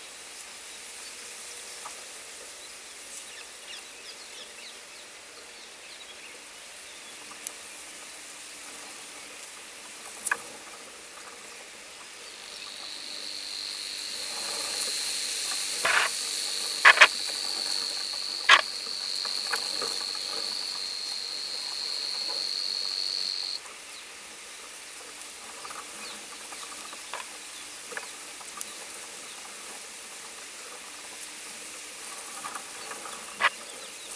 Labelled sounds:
Savi's Warbler (Locustella luscinioides)